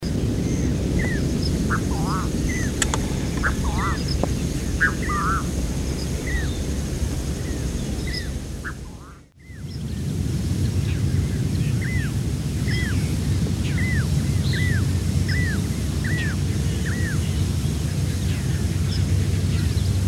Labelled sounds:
Anthony's Nightjar (Nyctidromus anthonyi)
- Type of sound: song
- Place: Guayas: 3 km E Pacoa Beach, Ecuador
- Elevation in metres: 10
- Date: 2003-02-16 5:30